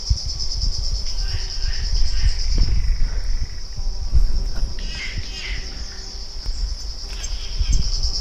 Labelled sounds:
Inca Jay (Cyanocorax yncas)
- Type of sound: call
- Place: ACP Abra Patricia-Alto Nieva, San Martín, Peru
- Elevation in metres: 2200
- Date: 2006-09-23 09:00
- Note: Some calls, some insects